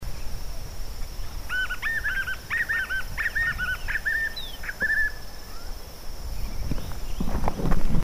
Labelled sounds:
White-eared Puffbird (Nystalus chacuru)
- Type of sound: song
- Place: Camino de acceso a estancia Virocay (Ruta 174), Argentina
- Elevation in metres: 70
- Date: 2011-11-30